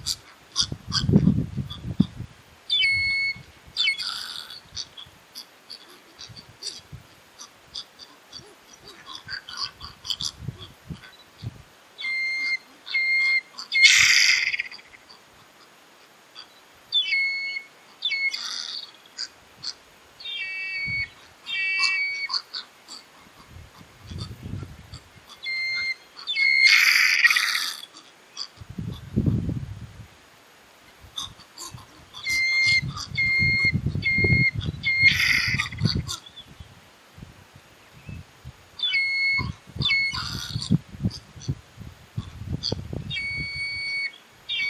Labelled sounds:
Whistling Heron (Syrigma sibilatrix)